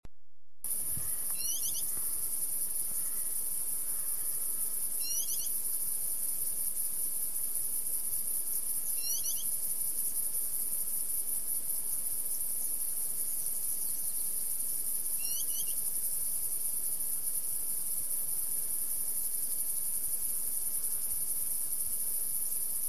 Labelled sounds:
Silvereye (Zosterops lateralis)
- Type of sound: song
- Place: Bakers Beach, Tasmania, Australia
- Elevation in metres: 10
- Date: 2013-02-18 08:00
- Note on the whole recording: Was originally listed as Mystery Sound XC 123442